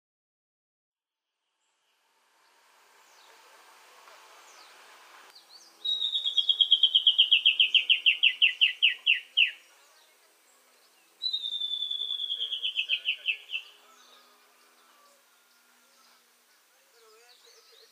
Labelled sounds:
White-bellied Antbird (Myrmeciza longipes)
- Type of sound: song
- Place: Reserva Natural la Primavera, Ibagué, Tolima, Colombia
- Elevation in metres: 1100
- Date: 2017-06-09 09:27